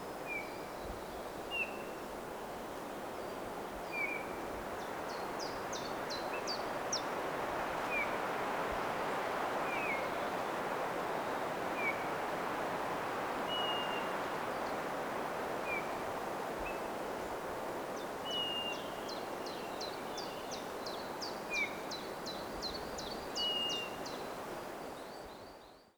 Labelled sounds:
Eurasian Bullfinch (Pyrrhula pyrrhula)
- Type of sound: call